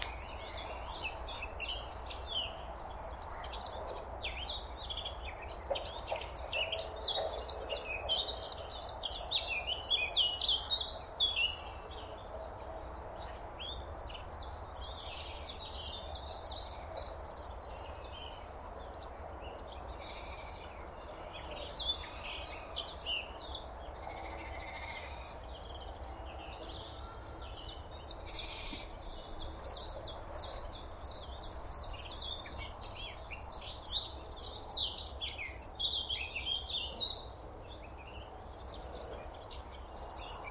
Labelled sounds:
Eurasian Blackcap (Sylvia atricapilla)
- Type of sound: song